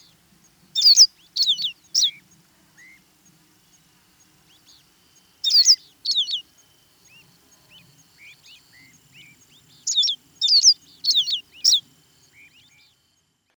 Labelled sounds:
Pearly-bellied Seedeater (Sporophila pileata)